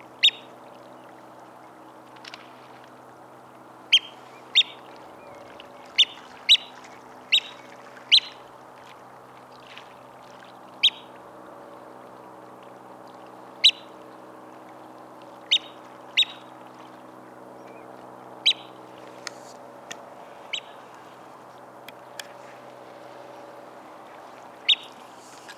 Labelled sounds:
Eurasian Oystercatcher (Haematopus ostralegus)
- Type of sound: call